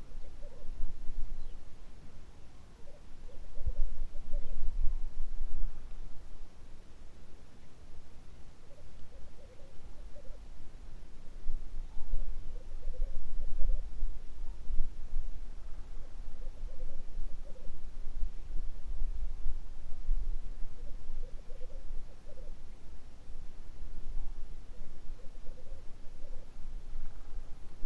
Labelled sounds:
Black Grouse (Lyrurus tetrix)